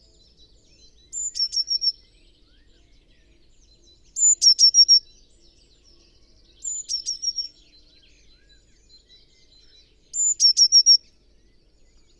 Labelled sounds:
Eurasian Blue Tit (Cyanistes caeruleus)
- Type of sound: call